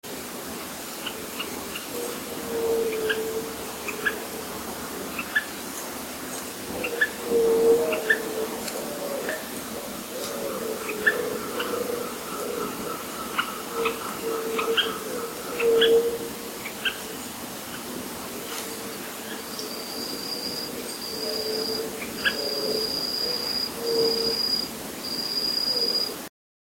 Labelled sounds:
Shear-tailed Grey Tyrant (Muscipipra vetula)
- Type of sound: call
- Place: Campo Mourão, estado do Paraná., Brazil
- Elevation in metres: 500
- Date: 2016-08-07 07:30
- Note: Cutoff frequency 320 Hz ( high pass filter)